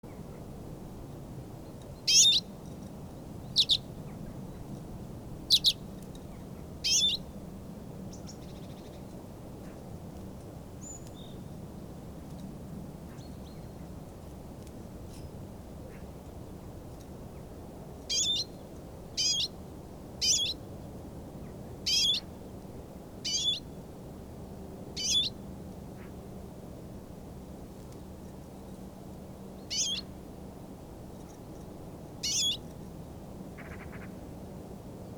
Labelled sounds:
Common Redpoll (Acanthis flammea)
- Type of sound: call
- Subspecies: flammea
- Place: Cheboksary, gorod Cheboksary, Республика Чувашская - Чувашия, Russian Federation
- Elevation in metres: 190
- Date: 2018-01-19 09:30